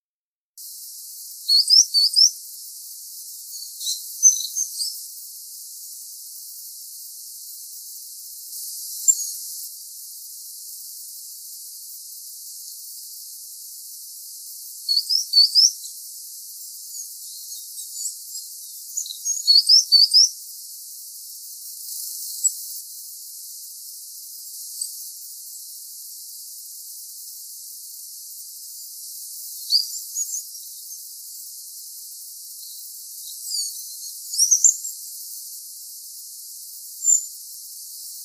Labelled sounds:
Coal Tit (Periparus ater)
- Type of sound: call
- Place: Arette, Pyrénées-Atlantiques, Aquitaine, France
- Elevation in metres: 1400
- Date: 2013-07-02 16:00
- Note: A couple disturbed near their nest